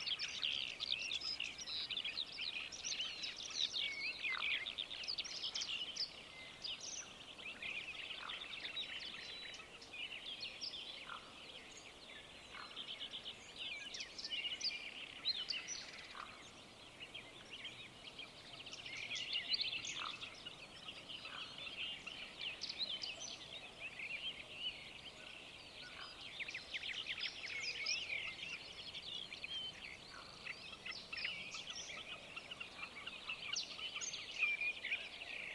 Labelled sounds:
Sedge Warbler (Acrocephalus schoenobaenus)
- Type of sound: song